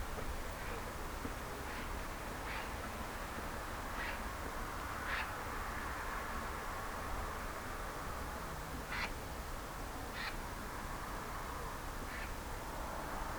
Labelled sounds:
Common Snipe (Gallinago gallinago)
- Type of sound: nocturnal flight call
- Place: Minnertsga, Waadhoeke, Friesland, Netherlands
- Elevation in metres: 0
- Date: 2021-09-19 22:00